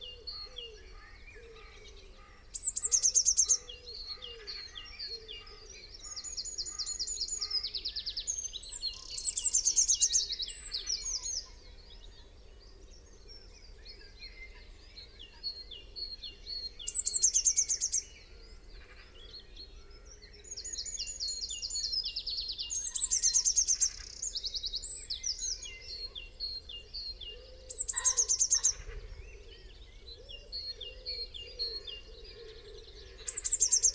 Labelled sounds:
Eurasian Blue Tit (Cyanistes caeruleus)
- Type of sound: call